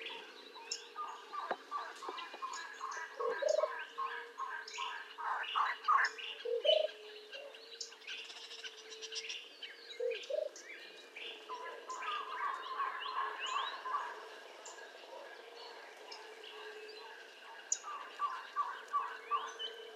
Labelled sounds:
Russet-crowned Motmot (Momotus mexicanus)
- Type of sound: call